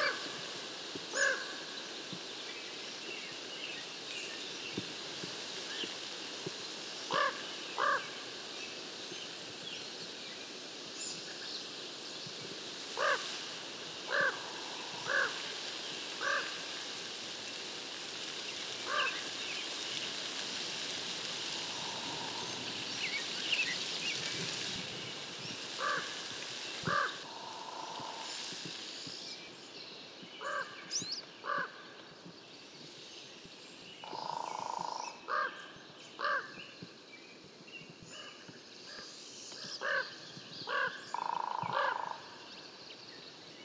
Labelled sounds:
Hairy Woodpecker (Leuconotopicus villosus)